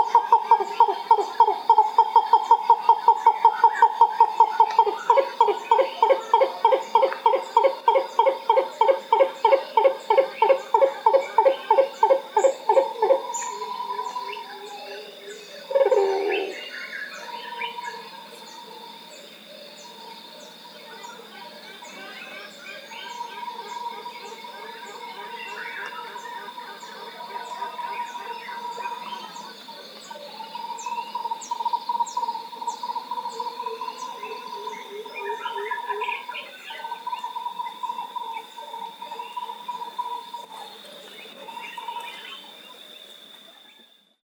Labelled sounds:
Great Blue Turaco (Corythaeola cristata)